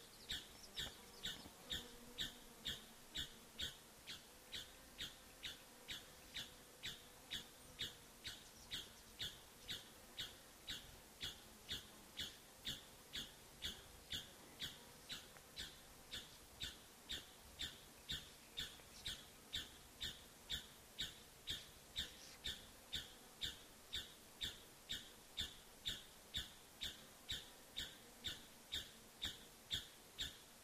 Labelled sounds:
Neblina Tapaculo (Scytalopus altirostris)
- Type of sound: song